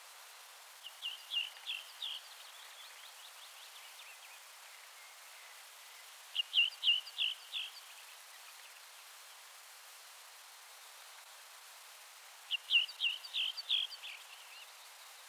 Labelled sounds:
Redwing (Turdus iliacus)
- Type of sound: song
- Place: Kniptjärn, Falun, Sweden
- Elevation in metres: 240
- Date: 1977-05-21 02:00
- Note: Somewhat unusual song from a distant bird. Filtered in the bass. (Old cassette tape recording.)